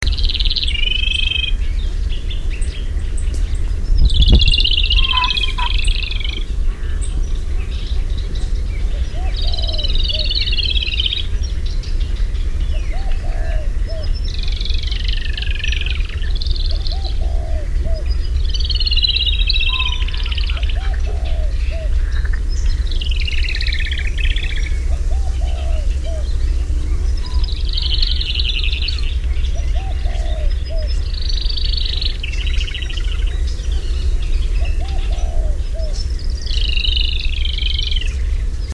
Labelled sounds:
Rufous-tailed Robin (Larvivora sibilans)
- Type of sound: song
- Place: Happy Island, Hebei, China
- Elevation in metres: 10